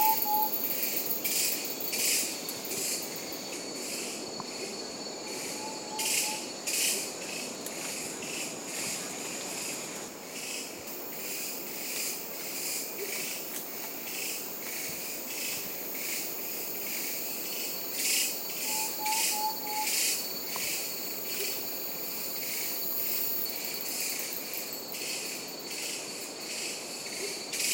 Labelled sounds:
Thrush-like Antpitta (Myrmothera campanisona)
- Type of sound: song